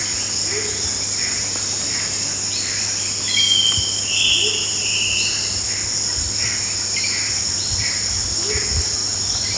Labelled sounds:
Black-spotted Bare-eye (Phlegopsis nigromaculata)
- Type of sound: song
- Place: Cocha Cashu Biological Station, Manu National Park, Peru
- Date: 2001-10-02
- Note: one descending series. Habitat: Evergreen lowland forest, Flood plain forest. Ref: CC12A669